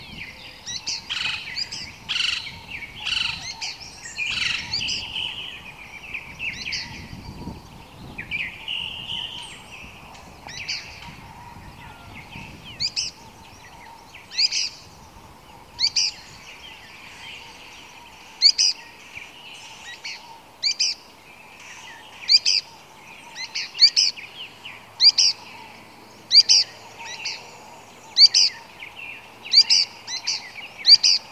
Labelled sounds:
Pale-breasted Spinetail (Synallaxis albescens)
- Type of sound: aberrant, song
- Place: Taratara, Venezuela
- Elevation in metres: 40
- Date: 2020-07-15 08:30